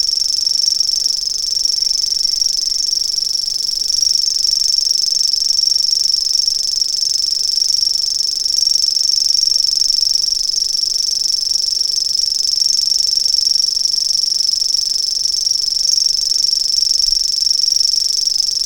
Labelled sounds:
Common Grasshopper Warbler (Locustella naevia)
- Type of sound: song